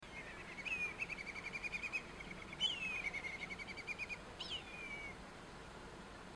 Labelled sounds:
Whistling Kite (Haliastur sphenurus)
- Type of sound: call
- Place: Jabiru, West Arnhem Shire, Northern Territory, Australia
- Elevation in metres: 20
- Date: 2017-04-12 14:00